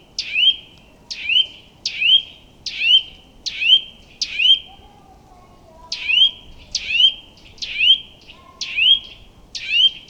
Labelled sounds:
Eurasian Nuthatch (Sitta europaea)
- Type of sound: call